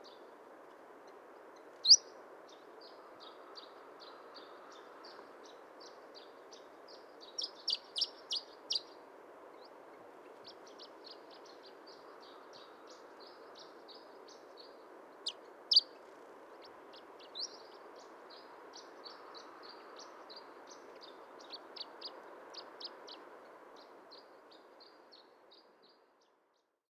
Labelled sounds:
Canary Islands Chiffchaff (Phylloscopus canariensis)